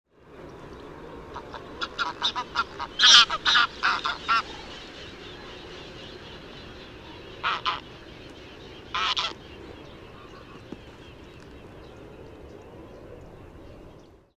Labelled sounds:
Greylag Goose (Anser anser)
- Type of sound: call, flight call
- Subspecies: anser
- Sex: female, male
- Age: adult
- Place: Gmina Somianka (near Somianka-Parcele), Powiat wyszkowski, Mazowieckie, Poland
- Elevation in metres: 100
- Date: 2021-01-22 15:40